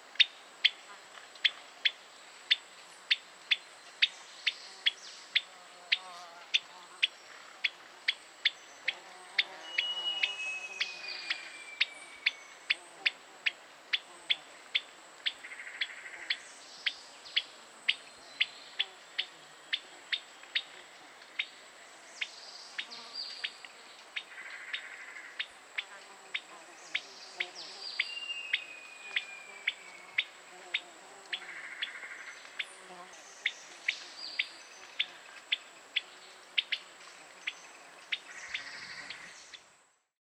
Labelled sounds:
Silvered Antbird (Sclateria naevia)
- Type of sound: call